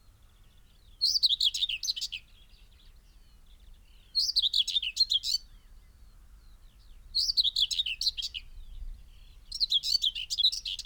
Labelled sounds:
Common Whitethroat (Curruca communis)
- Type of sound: song